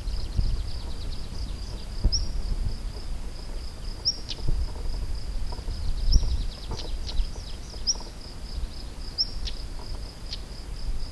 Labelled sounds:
European Stonechat (Saxicola rubicola)
- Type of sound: alarm call